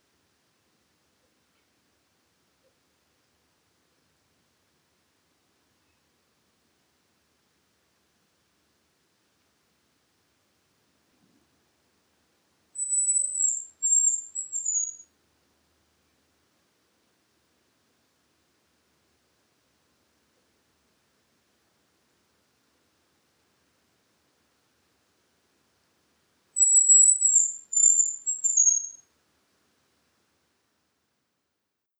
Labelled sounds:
Hazel Grouse (Tetrastes bonasia)
- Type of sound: song